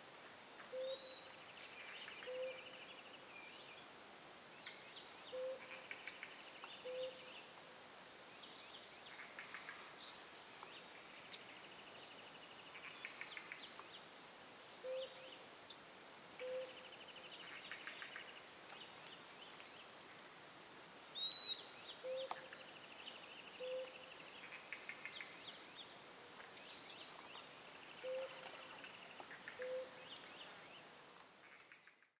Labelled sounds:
Blue Ground Dove (Claravis pretiosa)
- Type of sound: song